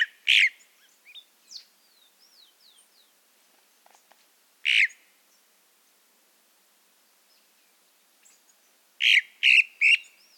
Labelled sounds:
Chalk-browed Mockingbird (Mimus saturninus)
- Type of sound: song